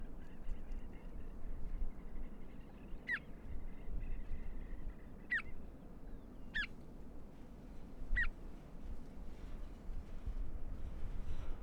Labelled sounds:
Dot-winged Crake (Laterallus spiloptera)
- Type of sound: song
- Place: Hualpén, Concepcion, Región del Bío Bío, Chile
- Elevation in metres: 20
- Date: 2019-05-19 09:30
- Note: Response to playback. "Pw call"